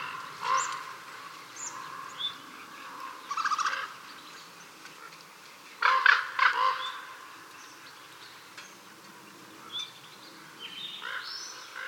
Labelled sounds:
Northern Raven (Corvus corax)
- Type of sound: call